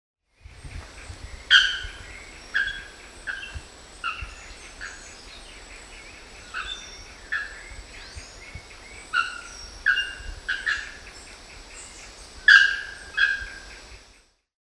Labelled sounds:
Bare-throated Bellbird (Procnias nudicollis)
- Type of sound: song
- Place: Valença, Bahia., Brazil
- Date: 2011-01-03 8:47